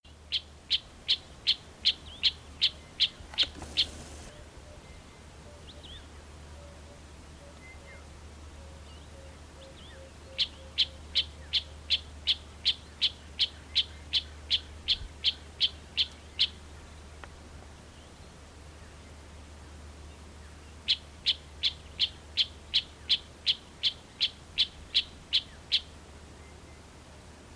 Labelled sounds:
Yellow-breasted Apalis (Apalis flavida)
- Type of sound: call
- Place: Port Alfred, Western District, Eastern Cape, South Africa
- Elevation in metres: 150
- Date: 2016-08-27 10:30
- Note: A bird giving an alarm call. Found near thorn bush on near a large cliff